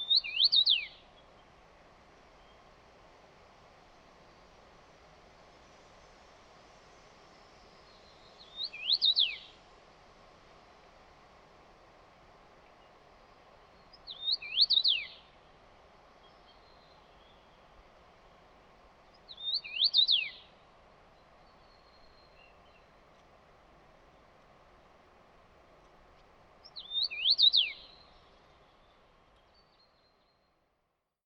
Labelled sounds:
Common Rosefinch (Carpodacus erythrinus)
- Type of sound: song